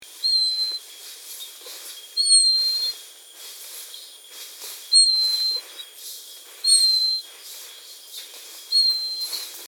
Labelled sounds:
Rufous-necked Puffbird (Malacoptila rufa)
- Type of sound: call
- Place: Cristalino Jungle Lodge, MT, Brazil
- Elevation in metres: 250
- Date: 2009-09-16 17:10
- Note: quiet calls given by a very close bird; sound of people walking nearby partially edited out